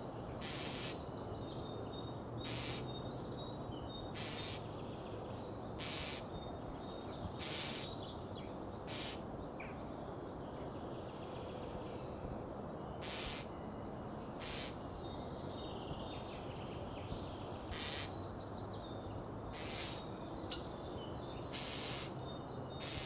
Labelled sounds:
Common Starling (Sturnus vulgaris)
- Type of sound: call